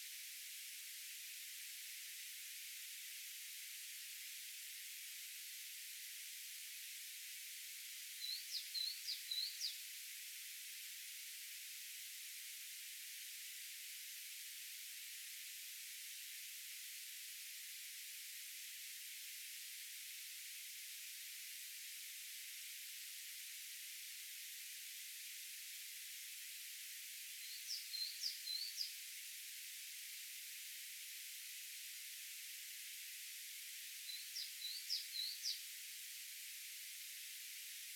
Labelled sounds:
Coal Tit (Periparus ater)
- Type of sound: song